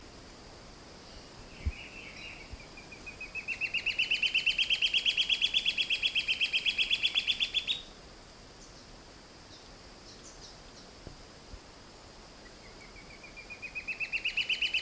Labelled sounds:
Rufous Gnateater (Conopophaga lineata)
- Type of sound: song
- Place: Doutor Pedrinho, Doutor Pedrinho, Santa Catarina, Brazil
- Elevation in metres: 500
- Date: 2016-08-25 16:26